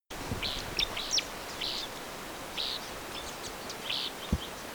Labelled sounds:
Singing Cisticola (Cisticola cantans)